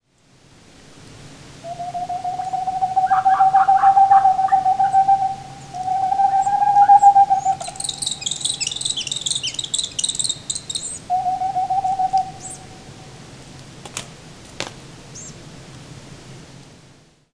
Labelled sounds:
Boreal Owl (Aegolius funereus)
- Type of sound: call
- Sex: female, male
- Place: SPA Puszcza nad Gwdą, Gmina Jastrowie (near Jastrowie), Złotów County, Greater Poland Voivodeship, Poland
- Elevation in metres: 110
- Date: 2023-05-17 22:50
- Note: Same pair as XC802562. Courtship and copulation near the nest-hole